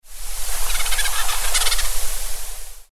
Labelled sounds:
Black-crested Finch (Lophospingus pusillus)
- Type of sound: song
- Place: San Jose de Las Salinas, Tulumba, Cordoba, Argentina
- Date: 2007-03-06